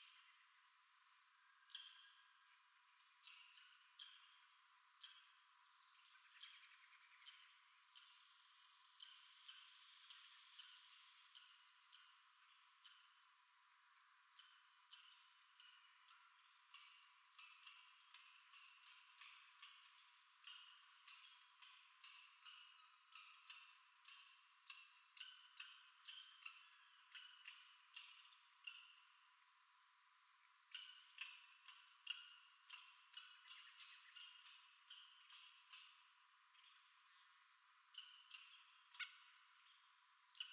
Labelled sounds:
Cooper's Hawk (Accipiter cooperii)